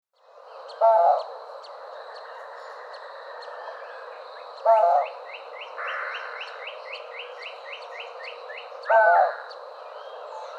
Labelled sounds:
Turquoise-browed Motmot (Eumomota superciliosa)
- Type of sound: call
- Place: Carara NP area, Puntarenas, Costa Rica
- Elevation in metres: 10
- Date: 2010-03-22 17:30
- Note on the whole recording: (Background: Cocoa Woodcreeper, Barred Antshrike, Great Kiskadee)